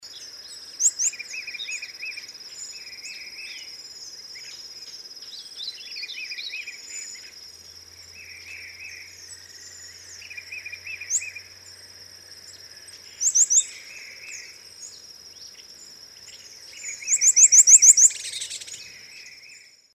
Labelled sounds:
Fawn-breasted Tanager (Pipraeidea melanonota)
- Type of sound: song, half songs and full song
- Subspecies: melanonota
- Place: Santa Catarina; near Urubici, Brazil
- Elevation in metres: 915
- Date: 2002-11-28 08:50